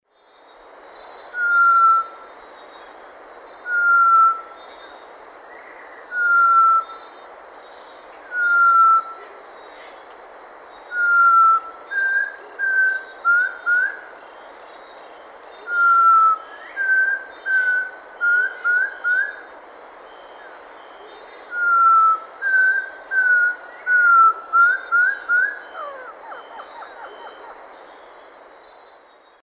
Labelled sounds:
Tawny-faced Quail (Rhynchortyx cinctus)
- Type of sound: song
- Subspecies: australis
- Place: Esmeraldas: Gualpi de Ónzole, Río Ónzole, Ecuador
- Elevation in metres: 120
- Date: 1999-06-05